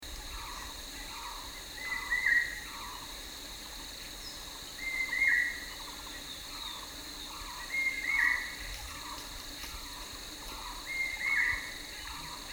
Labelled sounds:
Large Hawk-Cuckoo (Hierococcyx sparverioides)
- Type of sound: call, song
- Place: Thekrejuma, Kohima County, Nagaland, India
- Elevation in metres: 750
- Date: 2015-05-09 11:30